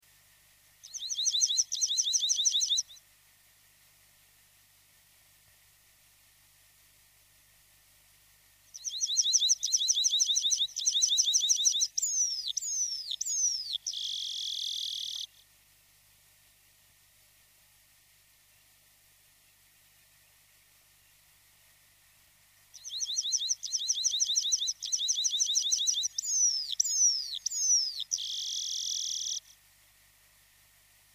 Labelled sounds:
Red-throated Pipit (Anthus cervinus)
- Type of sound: song
- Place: Ekkeröy, Varanger, Norway
- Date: 1976-07-01